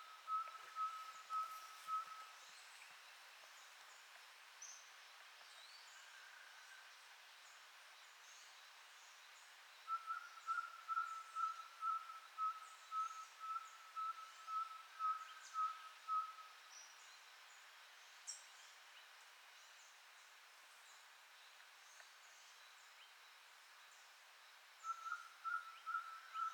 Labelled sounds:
Subtropical Pygmy Owl (Glaucidium parkeri)
- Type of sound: song